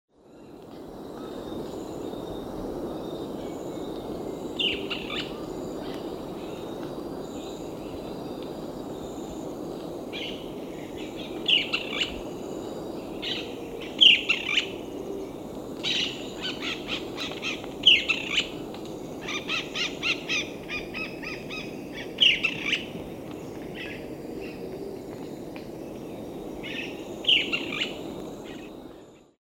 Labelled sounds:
Boat-billed Flycatcher (Megarynchus pitangua)
- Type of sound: dawnsong
- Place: Salamar, El Salvador
- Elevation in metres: 30
- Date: 2006-07-28